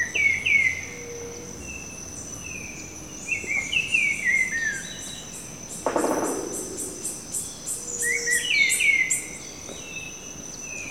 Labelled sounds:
Slate-colored Grosbeak (Saltator grossus)
- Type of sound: song